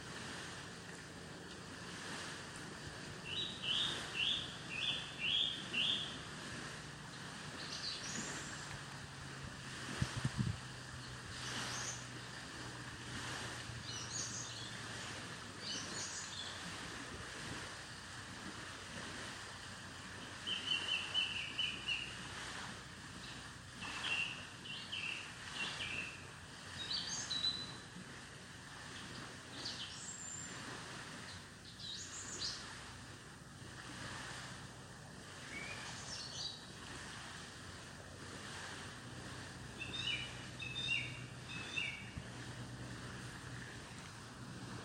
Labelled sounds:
Song Thrush (Turdus philomelos)
- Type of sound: song